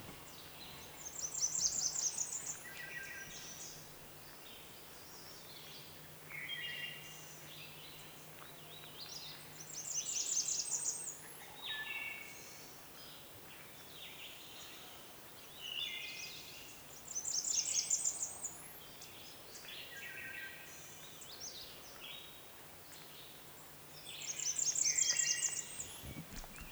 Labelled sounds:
Blackburnian Warbler (Setophaga fusca)
- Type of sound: song
- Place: Chatham-Kent (near Rondeau Park), Chatham-Kent, Ontario, Canada
- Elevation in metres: 180
- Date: 2023-05-21 08:00